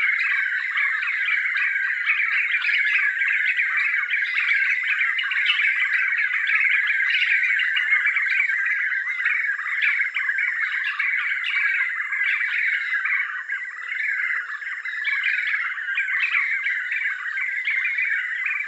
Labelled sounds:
Black-fronted Nunbird (Monasa nigrifrons)